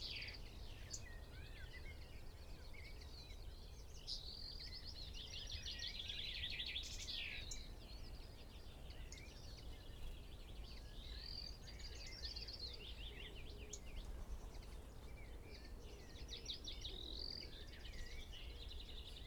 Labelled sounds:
Willow Warbler (Phylloscopus trochilus)
- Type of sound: song